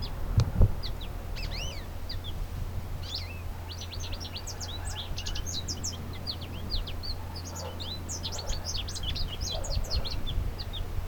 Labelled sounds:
American Goldfinch (Spinus tristis)